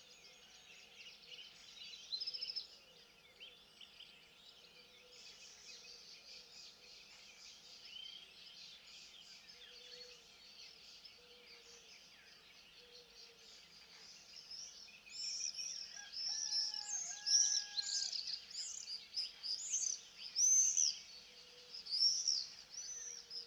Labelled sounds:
Common Swift (Apus apus)
- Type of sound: flight call